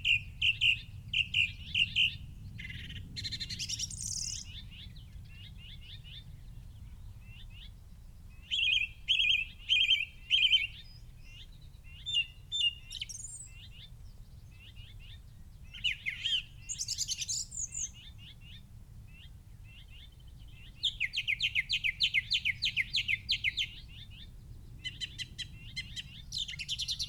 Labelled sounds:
Song Thrush (Turdus philomelos)
- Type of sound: song